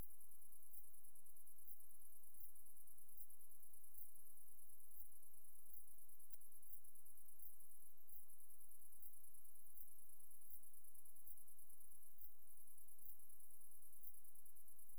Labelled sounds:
Speckled Bush-cricket (Leptophyes punctatissima)
- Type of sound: calling song
- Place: Plasmolen, Riethorsterweg, Netherlands
- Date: 2020-08-21 23:05